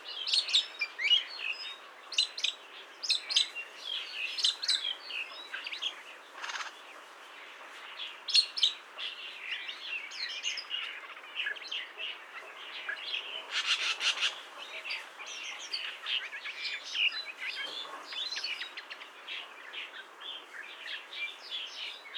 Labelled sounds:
Red-billed Blue Magpie (Urocissa erythroryncha)
- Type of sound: song
- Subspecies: erythroryncha
- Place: Tung Lung Chau, off Clearwater Bay peninsula, Hong Kong, China
- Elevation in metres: 160
- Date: 2021-03-23 09:00